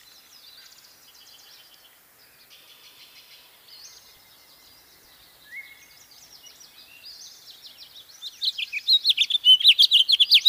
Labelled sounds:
House Finch (Haemorhous mexicanus)
- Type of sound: song